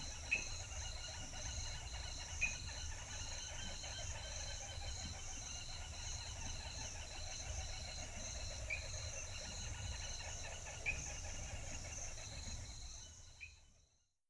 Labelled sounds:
Three-banded Courser (Rhinoptilus cinctus)